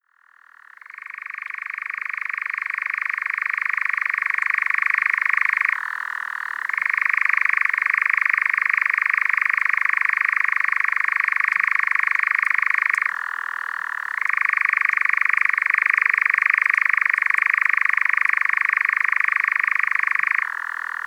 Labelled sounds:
European Nightjar (Caprimulgus europaeus)
- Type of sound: song
- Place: Avesa, Verona, Veneto, Italy
- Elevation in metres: 100
- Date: 2013-05-22 22:30